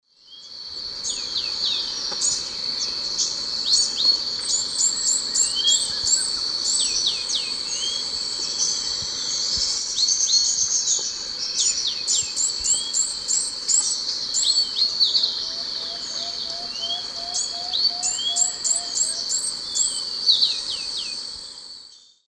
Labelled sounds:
Orange-eared Tanager (Chlorochrysa calliparaea)
- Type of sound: dawn song
- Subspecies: bourcieri
- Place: Napo: 3 km NW Guagua Sumaco, Ecuador
- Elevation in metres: 1260
- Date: 2001-11-29